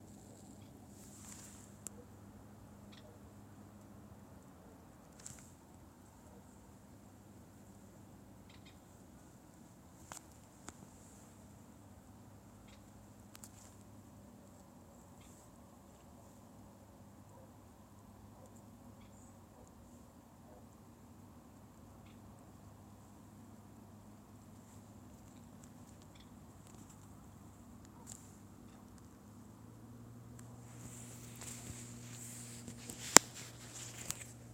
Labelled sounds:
Common Moorhen (Gallinula chloropus)
- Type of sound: call
- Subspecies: chloropus
- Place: Gmina Przeciszów (near Przeciszów), Oświęcim County, Lesser Poland Voivodeship, Poland
- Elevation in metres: 220
- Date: 2022-10-31 10:00